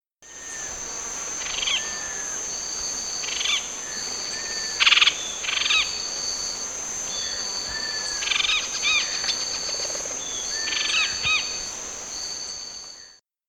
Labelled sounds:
Yellow-tufted Woodpecker (Melanerpes cruentatus)
- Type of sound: song
- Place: BDFFP, Amazonas state, Brazil
- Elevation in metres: 110